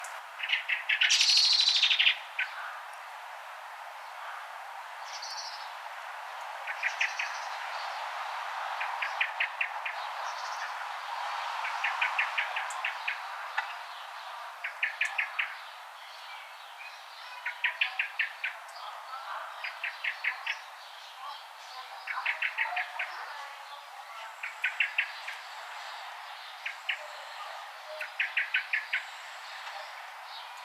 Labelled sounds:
Common Blackbird (Turdus merula)
- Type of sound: alarm call
- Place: Augsburg, Vogelmauer 13, Germany
- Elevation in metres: 480
- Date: 2016-01-16 10:00
- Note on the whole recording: in city-habitat; on my balcony...to neighbors-gardens -- sound was trapped